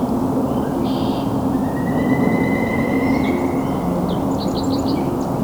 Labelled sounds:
Pileated Woodpecker (Dryocopus pileatus)
- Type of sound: call
- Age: adult
- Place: Sainte-Dorothée Woods (near Laval), Laval, Québec, Canada
- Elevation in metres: 40
- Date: 2024-04-17 08:00
- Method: in the hand